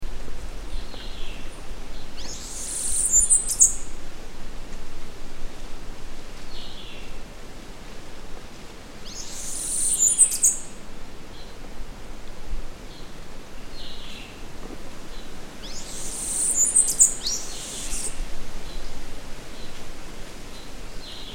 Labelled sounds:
Bananaquit (Coereba flaveola)
- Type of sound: song
- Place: Cambalache State Forest, Puerto Rico
- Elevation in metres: 30
- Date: 2014-03-03 10:58